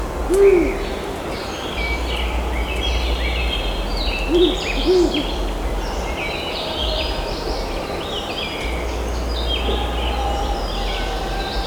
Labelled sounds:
Ural Owl (Strix uralensis)
- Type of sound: call, song
- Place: Slyudyansky District, Buryatia, Russian Federation
- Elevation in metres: 500
- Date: 2019-06-20 05:00